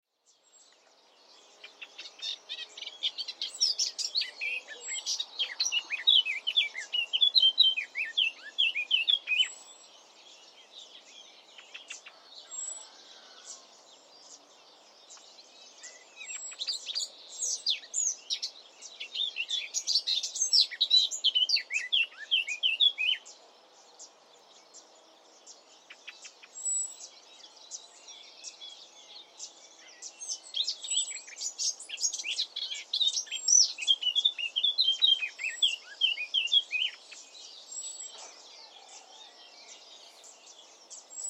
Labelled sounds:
Eurasian Blackcap (Sylvia atricapilla)
- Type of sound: song
- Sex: male
- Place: As Raposeiras, San Cristobo de Lema, Carballo, Galicia, Spain
- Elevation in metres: 20
- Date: 2022-05-16 09:30